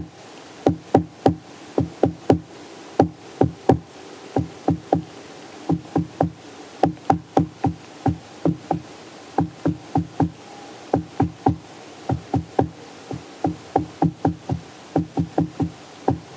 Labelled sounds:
Black Woodpecker (Dryocopus martius)
- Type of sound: drumming